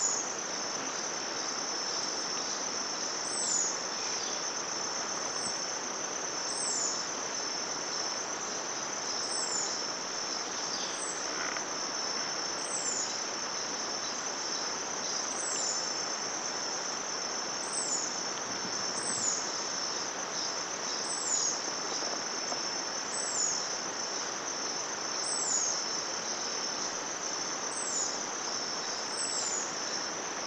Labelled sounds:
Fiery-throated Fruiteater (Pipreola chlorolepidota)
- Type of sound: begging call